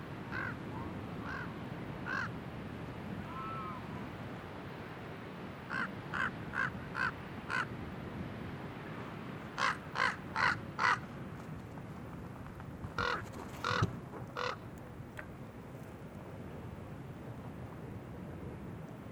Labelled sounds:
Northern Raven (Corvus corax)
- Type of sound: call